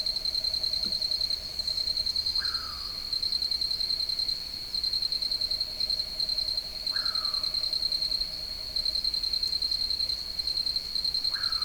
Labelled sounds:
Ocellated Poorwill (Nyctiphrynus ocellatus)
- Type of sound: song